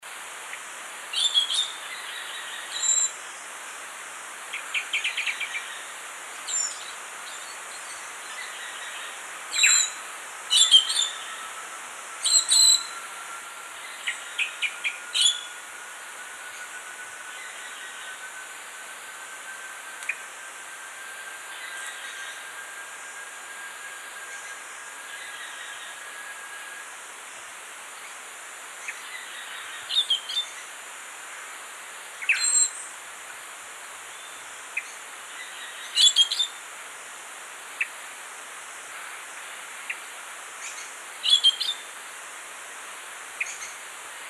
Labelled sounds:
Blacksmith Thrush (Turdus subalaris)
- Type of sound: call, song
- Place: Parque Nacional de Itatiaia, Itatiaia, Rio de Janeiro, Brazil
- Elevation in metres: 1000
- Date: 1995-07-16 6:50
- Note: DCB 085-3B